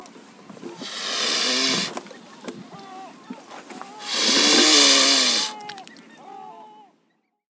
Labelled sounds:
Mute Swan (Cygnus olor)
- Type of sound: alarm call
- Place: Chablais de Cudrefin, VD, Switzerland
- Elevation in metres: 420
- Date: 2014-06-28 21:00